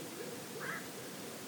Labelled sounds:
Black-crowned Night Heron (Nycticorax nycticorax)
- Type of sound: nocturnal flight call
- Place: Solsonès (near Solsona), Lleida, Catalunya, Spain
- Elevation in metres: 700
- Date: 2020-04-13 23:30